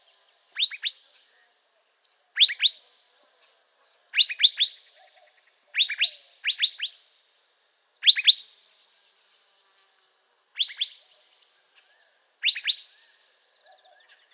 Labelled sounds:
Curve-billed Thrasher (Toxostoma curvirostre)
- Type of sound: call